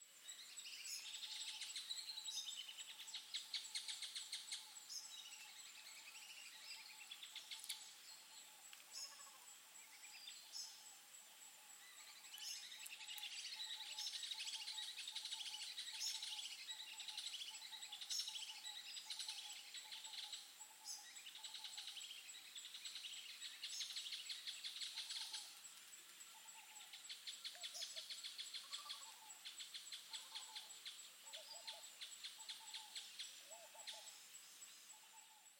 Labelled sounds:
Grey-headed Kingfisher (Halcyon leucocephala)
- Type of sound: call
- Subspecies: leucocephala
- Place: Lac Rose, Rufisque, Senegal
- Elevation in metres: 2
- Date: 2015-08-09 08:15
- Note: Two birds calling together. High-pitched calls in background are probably Vitelline Masked Weaver's